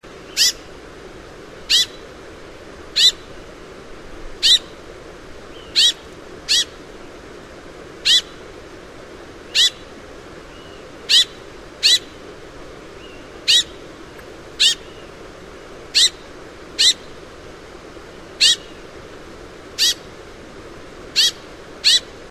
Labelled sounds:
Austral Thrush (Turdus falcklandii)
- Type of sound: alarm call
- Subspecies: magellanicus
- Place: Lago Elizalde, Chile
- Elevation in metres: 350
- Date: 2006-01-29